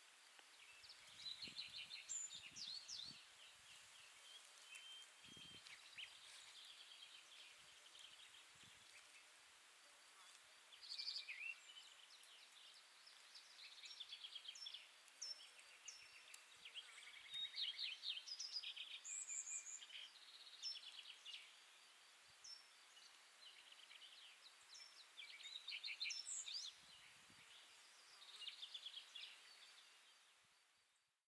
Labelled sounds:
Common Redstart (Phoenicurus phoenicurus)